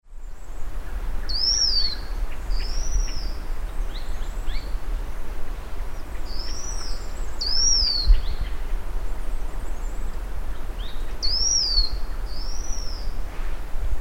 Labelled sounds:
Slaty-backed Chat-Tyrant (Ochthoeca cinnamomeiventris)
- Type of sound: call?
- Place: R. N. Rio Blanco, Caldas, Colombia
- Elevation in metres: 2600
- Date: 2010-01-31 11:45